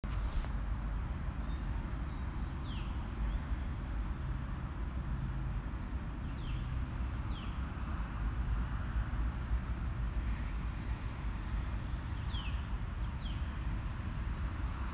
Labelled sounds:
Eurasian Nuthatch (Sitta europaea)
- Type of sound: call
- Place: Groningen, Groningen, Groningen, Netherlands
- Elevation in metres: 0
- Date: 2017-03-26 16:00
- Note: Not a clue